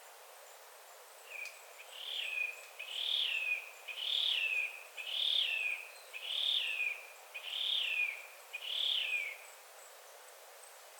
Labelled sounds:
Varied Triller (Lalage leucomela)
- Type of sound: song
- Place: Iron Range NP, Queensland, Australia
- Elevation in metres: 40
- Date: 2013-07-21 13:00
- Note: Caught in a recording of Green Oriole (O. flavicinctus). ID solved thanks to the XC forum. Habitat: tropical rainforest